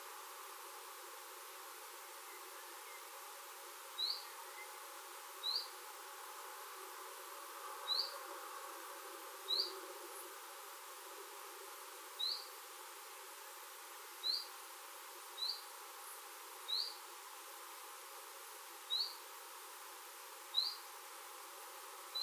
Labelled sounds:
Common Chiffchaff (Phylloscopus collybita)
- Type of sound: call